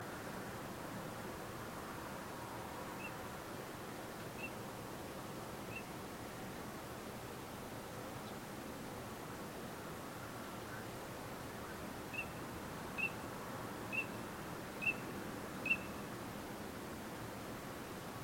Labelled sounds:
Eurasian Teal (Anas crecca)
- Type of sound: call, nocturnal flight call
- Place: Driel, Overbetuwe, Gelderland, Netherlands
- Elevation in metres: 10
- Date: 2017-05-14 02:05